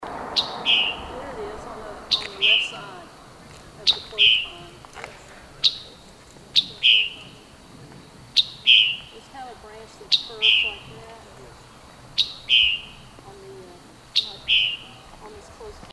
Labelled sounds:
Scarlet Tanager (Piranga olivacea)
- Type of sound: call
- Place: Foothills Parkway, Walland, Tennessee, United States
- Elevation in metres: 1000
- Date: 2012-05-05
- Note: Calling from a pine next to the road